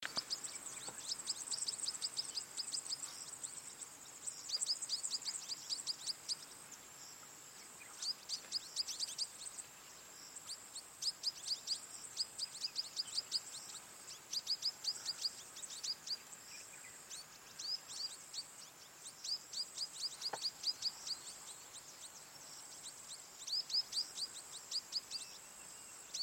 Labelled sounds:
Pin-tailed Whydah (Vidua macroura)
- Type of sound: song
- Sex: female, male
- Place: Nairobi, Nairobi, Kenya
- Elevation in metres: 1600
- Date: 2015-05-31 13:30
- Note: Common throughout Nairobi National Park - at least 40 males seen